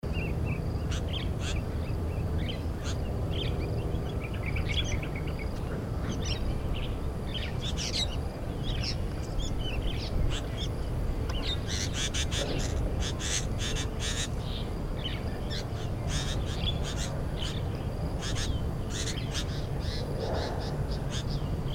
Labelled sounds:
Sooty-headed Bulbul (Pycnonotus aurigaster)
- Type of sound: call
- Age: juvenile
- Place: Punggol Bharat, Singapore
- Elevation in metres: 20
- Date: 2017-06-03 11:30